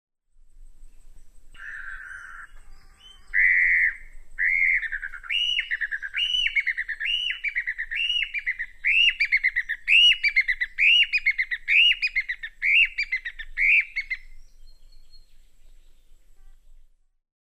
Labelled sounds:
White-breasted Mesite (Mesitornis variegatus)
- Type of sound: song
- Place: Ankarafantsika NP, Mahajanga, Madagascar
- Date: 2012-10-10 17:00